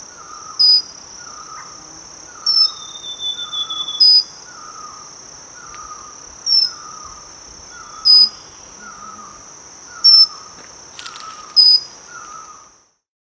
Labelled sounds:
Pygmy Cupwing (Pnoepyga pusilla)
- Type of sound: song